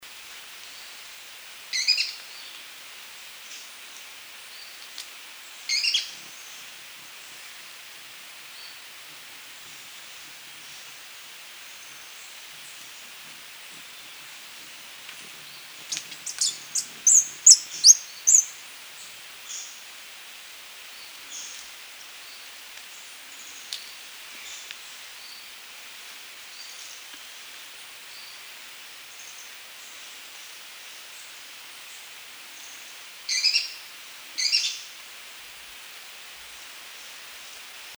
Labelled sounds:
Serra do Mar Tyrannulet (Phylloscartes difficilis)
- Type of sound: song
- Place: Itatiaia National Park. Rio Maromba trail, Brazil
- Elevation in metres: 2400
- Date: 1998-06-28 10:01